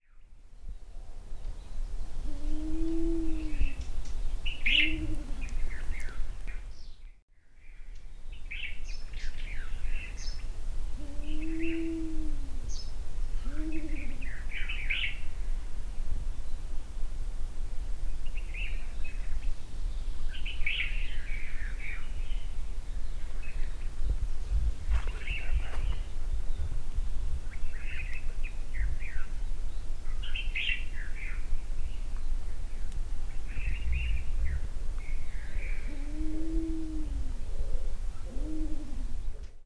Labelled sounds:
Arabian Eagle-Owl (Bubo milesi)
- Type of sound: call
- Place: Al Soudah Waterfall, Saudi Arabia
- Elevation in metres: 2600
- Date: 2022-03-29 06:00